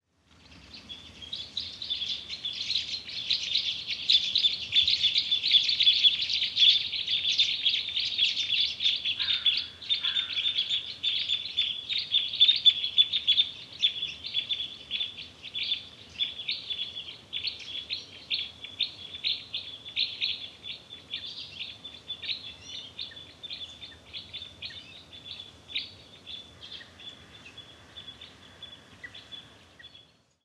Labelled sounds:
Parrot Crossbill (Loxia pytyopsittacus)
- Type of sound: flight call
- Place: Sönnerstgrundet, Umeå, Västerbottens län, Sweden
- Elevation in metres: 0
- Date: 2023-10-17 15:00
- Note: SNR 47dB (ISO/ITU). Call type N21